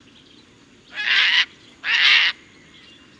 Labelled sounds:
Sulphur-crested Cockatoo (Cacatua galerita)
- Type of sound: flight call
- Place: Daintree, Queensland, Australia
- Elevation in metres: 20
- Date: 2009-09-04 06:30